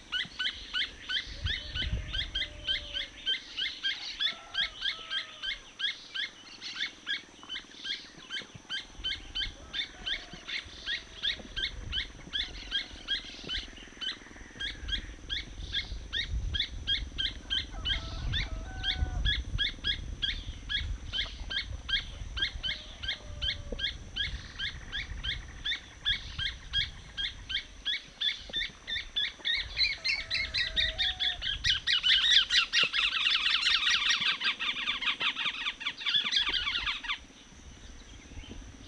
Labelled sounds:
Rusty-backed Spinetail (Cranioleuca vulpina)